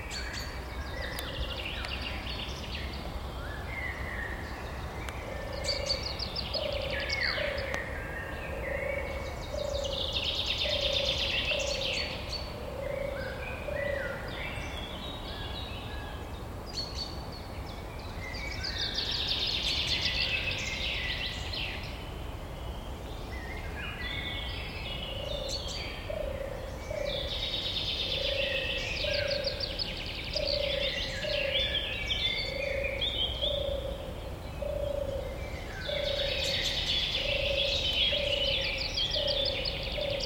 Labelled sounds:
European Turtle Dove (Streptopelia turtur)
- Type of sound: song